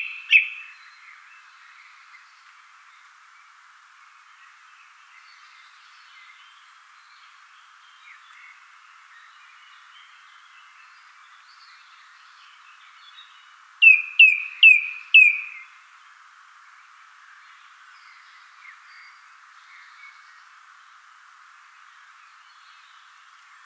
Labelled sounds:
Song Thrush (Turdus philomelos)
- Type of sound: song